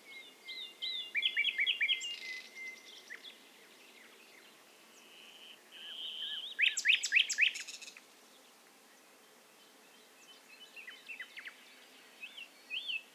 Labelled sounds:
Common Nightingale (Luscinia megarhynchos)
- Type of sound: song